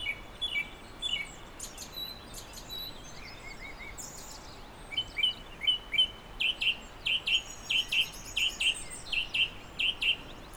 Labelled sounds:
Song Thrush (Turdus philomelos)
- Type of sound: song